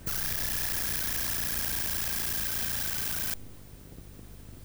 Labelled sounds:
Toothless Bush-cricket (Rhacocleis edentata)
- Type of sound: calling song
- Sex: male
- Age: adult
- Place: Lefkada, environs of Kalamitsi, Greece
- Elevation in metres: 200
- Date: 1986-07-31
- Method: studio recording
- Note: Filename: pted8606_125.wav; tape no.: R86-5; oder CH1308-11